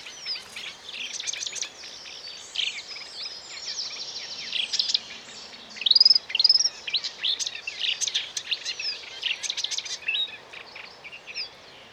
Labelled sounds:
Marsh Warbler (Acrocephalus palustris)
- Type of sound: song